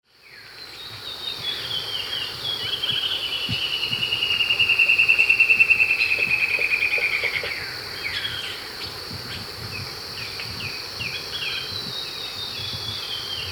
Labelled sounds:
White-browed Antbird (Myrmoborus leucophrys)
- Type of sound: song, alarm
- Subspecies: leucophrys
- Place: Napo: Tena, Ecuador
- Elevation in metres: 500
- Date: 1995-12-22 08:15